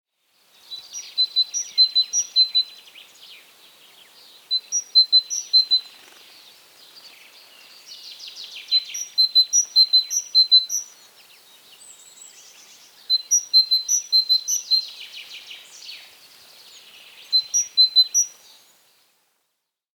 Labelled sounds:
Great Tit (Parus major)
- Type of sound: song
- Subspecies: intermedius
- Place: Darkesh, Maneh Va Samalqan, North Khorasan Province, Iran
- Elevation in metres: 1800
- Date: 2022-04-30 13:00